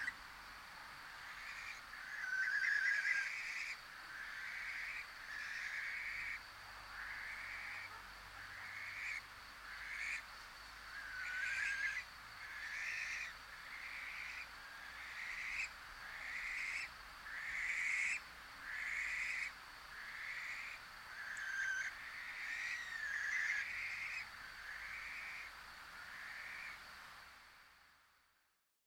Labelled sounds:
Western Barn Owl (Tyto alba)
- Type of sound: call